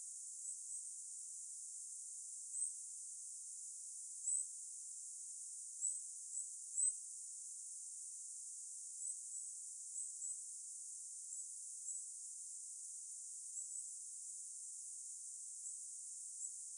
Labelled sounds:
Goldcrest (Regulus regulus)
- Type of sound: call